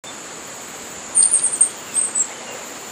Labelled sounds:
Glittering-bellied Emerald (Chlorostilbon lucidus)
- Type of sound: flight call
- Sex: male
- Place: Santa Rita do Novo Destino, Goiás, Chácara Jayrson, Brazil
- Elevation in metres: 500
- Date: 2018-04-28 16:32